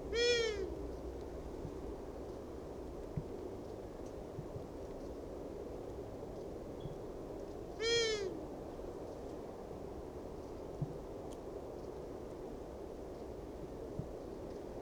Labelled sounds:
Long-eared Owl (Asio otus)
- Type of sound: song